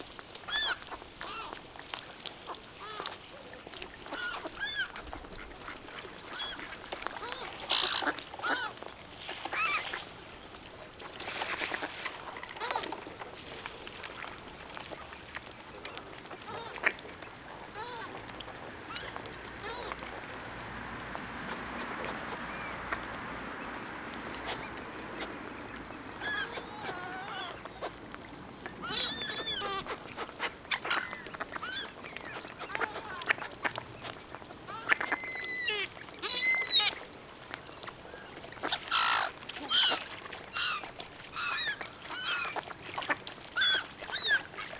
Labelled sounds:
Common Gull (Larus canus)
- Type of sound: call
- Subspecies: canus
- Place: Vác, Vác District, Pest County, Hungary
- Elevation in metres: 100
- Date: 2012-02-12 11:30